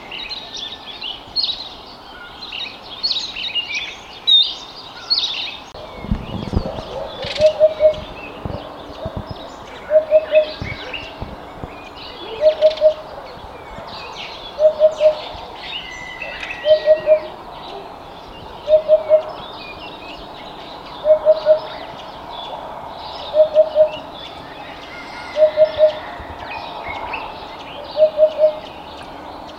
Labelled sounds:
African Hoopoe (Upupa africana)
- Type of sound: call